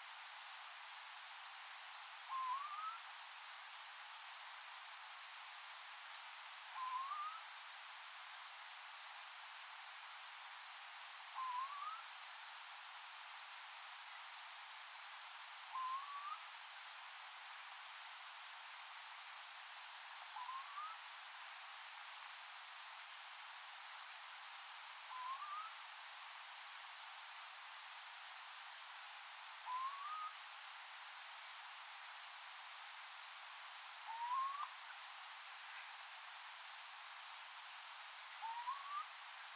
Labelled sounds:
Little Owl (Athene noctua)
- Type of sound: call